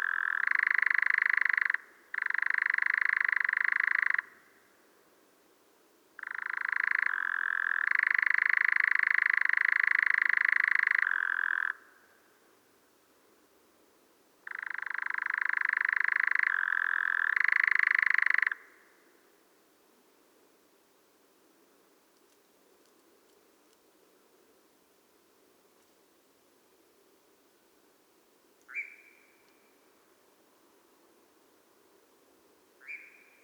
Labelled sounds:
European Nightjar (Caprimulgus europaeus)